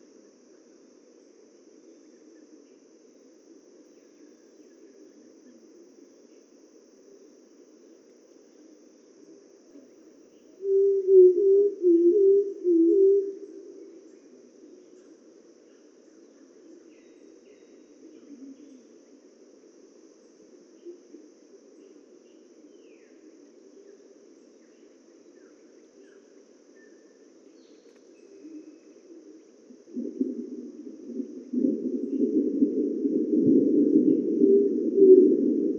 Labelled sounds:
Green-billed Coucal (Centropus chlororhynchos)
- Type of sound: song